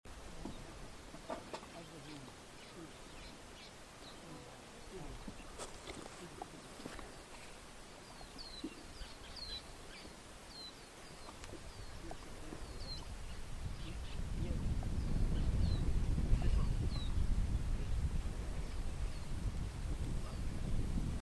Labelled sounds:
Socotra White-eye (Zosterops socotranus)
- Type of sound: call
- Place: Dixcem Plateau, Socotra, Yemen
- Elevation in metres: 240
- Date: 2014-01-02 13:30
- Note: Rocky plateau with scattered low thorny low scrub, some typical Zosterops contact calls but also some rather different notes